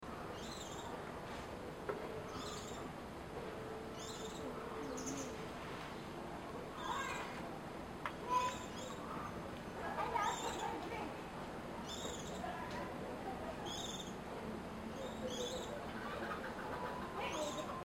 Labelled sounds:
Swinhoe's White-eye (Zosterops simplex)
- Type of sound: call
- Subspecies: simplex
- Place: Hoi An, Quang Nam Province, Vietnam
- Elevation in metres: 0
- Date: 2016-01-17 09:00